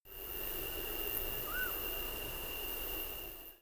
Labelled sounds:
Eurasian Scops Owl (Otus scops)
- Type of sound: call
- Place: Tarnos, Landes, Nouvelle-Aquitaine, France
- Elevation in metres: 10
- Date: 2019-08-25 21:35
- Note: Probably a call of a young bird. Filters used : high pass filter : 1000 kHz - 12 dB, amplify : 15dB, fade in, fade out